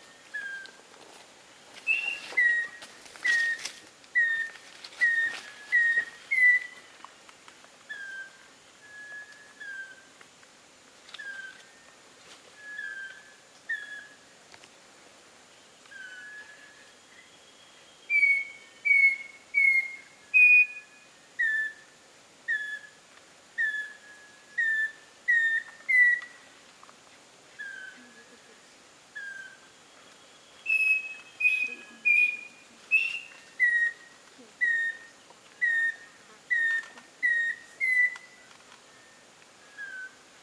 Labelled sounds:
Southern Nightingale-Wren (Microcerculus marginatus)
- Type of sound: song